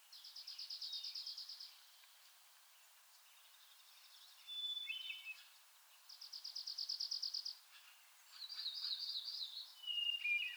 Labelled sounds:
Hermit Thrush (Catharus guttatus)
- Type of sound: song